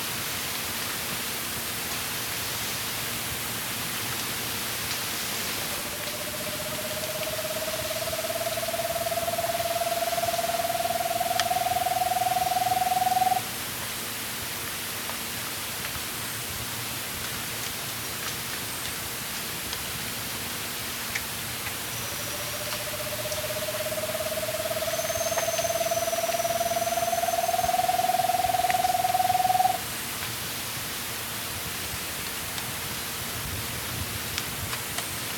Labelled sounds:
Giant Antpitta (Grallaria gigantea)
- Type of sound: song